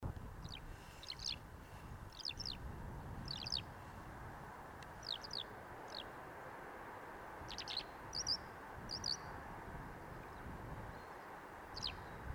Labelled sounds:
Eurasian Skylark (Alauda arvensis)
- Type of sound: flight call
- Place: London Borough of Havering (near Rainham), Greater London, England, United Kingdom
- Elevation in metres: 10
- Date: 2014-09-21 08:00